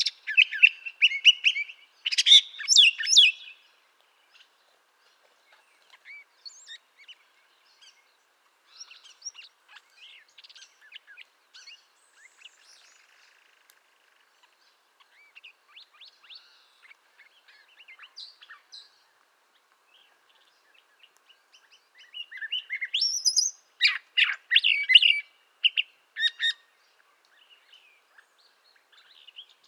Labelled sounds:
Curve-billed Thrasher (Toxostoma curvirostre)